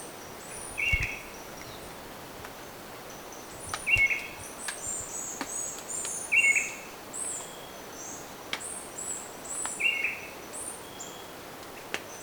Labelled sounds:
Grey-breasted Wood Wren (Henicorhina leucophrys)
- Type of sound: call